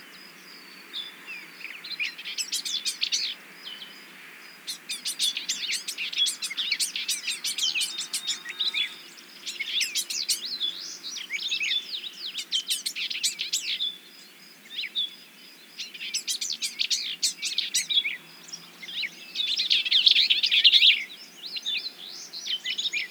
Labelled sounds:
Bell's Vireo (Vireo bellii)
- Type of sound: song